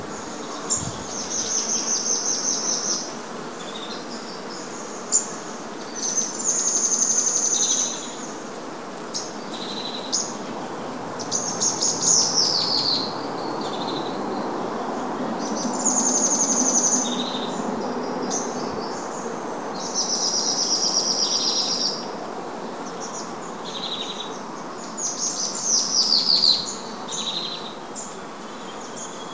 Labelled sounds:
Whitehead (Mohoua albicilla)
- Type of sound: call
- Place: Tongariro National Park, Ruapehu District, Manawatu-Wanganui, New Zealand
- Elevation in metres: 1600
- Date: 2018-11-26 12:30